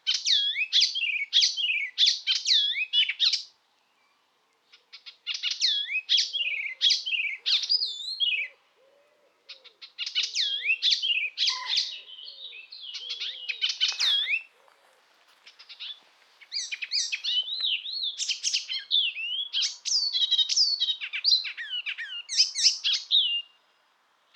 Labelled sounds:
Icterine Warbler (Hippolais icterina)
- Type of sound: song